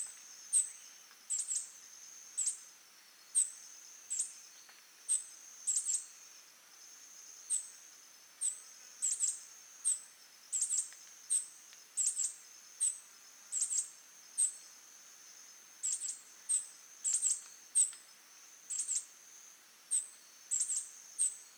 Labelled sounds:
Great-billed Hermit (Phaethornis malaris)
- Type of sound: song